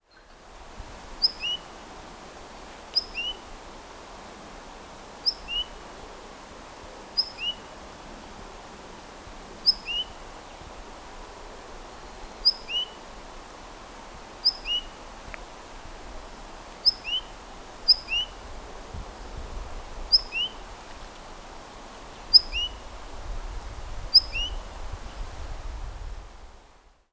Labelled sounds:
Great Tit (Parus major)
- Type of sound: call
- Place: Tychy, Tychy, śląskie, Poland
- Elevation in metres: 260
- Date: 2019-01-11 10:30
- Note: High pass filter 1200 Hz, 6 dB